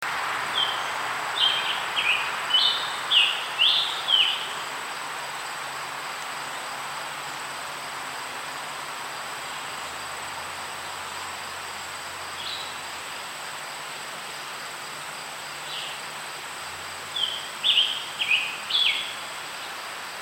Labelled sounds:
Scarlet Tanager (Piranga olivacea)
- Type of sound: song
- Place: Lake Wallenpuapak House, Pike County, Pennsylvania, United States
- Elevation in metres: 380
- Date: 2018-08-05 12:02